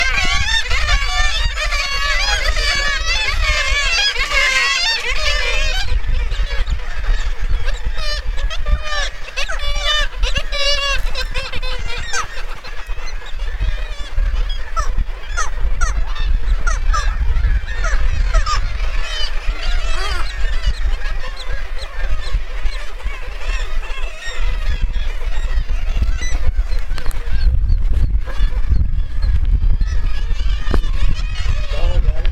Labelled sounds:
Black-legged Kittiwake (Rissa tridactyla)
- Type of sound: call
- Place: Ekkeröy, Varanger, Norway
- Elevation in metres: 20
- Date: 2010-07-24 13:30